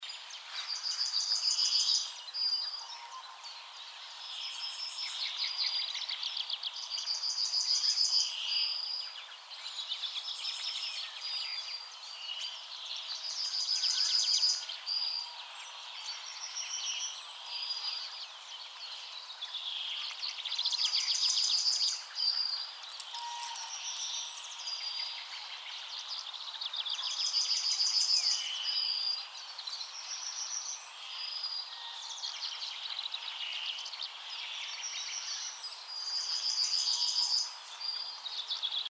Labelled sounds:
Brambling (Fringilla montifringilla)
- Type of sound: call, song
- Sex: male
- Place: Mielęcin, Gmina Krzęcin, Zachodniopomorskie, Poland
- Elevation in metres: 90
- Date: 2022-04-12 07:30